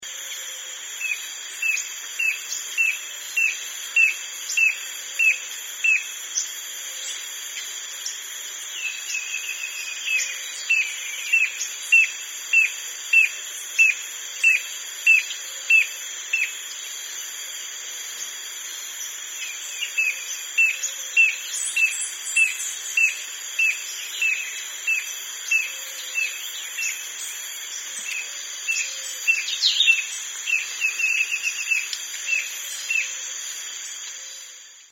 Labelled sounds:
Yellow-throated Antwren (Myrmotherula ambigua)
- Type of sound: song
- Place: São Gabriel da Cachoeira, Amazonas, Brazil
- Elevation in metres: 70
- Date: 2004-08-06 9:43
- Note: Left bank of rio Negro. Edge of terra firme forest. After playback